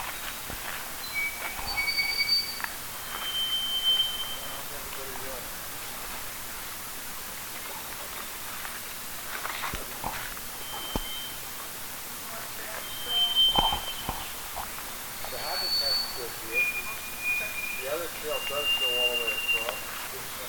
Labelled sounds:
Rufous-throated Solitaire (Myadestes genibarbis)
- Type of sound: song
- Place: Quilesse Forest Reserve, east of Soufriere, St. Lucia, St Lucia
- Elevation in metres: 300
- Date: 1994-04-24